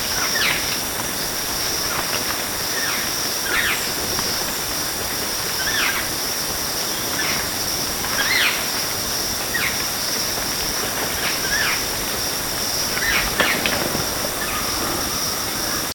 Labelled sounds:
Orange-billed Babbler (Argya rufescens)
- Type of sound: call